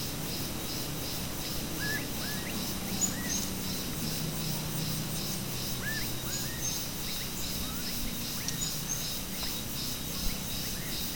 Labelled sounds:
Malayan Partridge (Arborophila campbelli)
- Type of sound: call